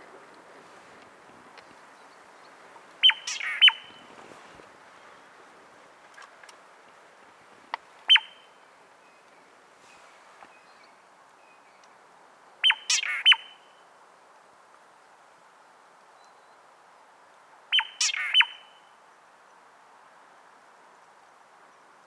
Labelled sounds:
Crimson-breasted Shrike (Laniarius atrococcineus)
- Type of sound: song